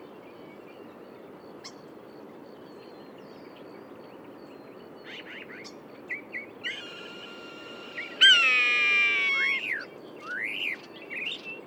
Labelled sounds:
Swainson's Hawk (Buteo swainsoni)
- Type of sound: call